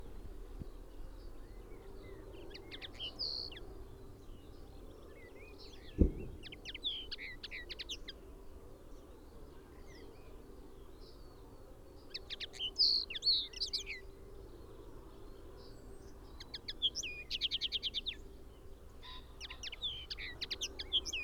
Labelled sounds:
Common Linnet (Linaria cannabina)
- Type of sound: song
- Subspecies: cannabina
- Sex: male
- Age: adult
- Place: Ryedale District (near West Lutton), North Yorkshire, England, United Kingdom
- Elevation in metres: 100
- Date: 2020-04-05 07:02
- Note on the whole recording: Linnet song ... dpa 4060s in parabolic to MixPre3 ... not filtered ... background noise